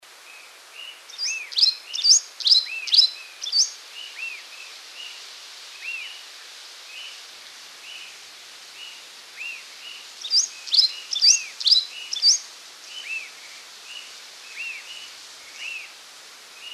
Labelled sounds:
Patagonian Sierra Finch (Phrygilus patagonicus)
- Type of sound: call, song
- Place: Río Lenca, Parque Nacional Alerce Andino, Llanquihue, Los Lagos, Chile
- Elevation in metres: 150
- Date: 2020-02-25 12:55
- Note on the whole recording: DCB 798-3B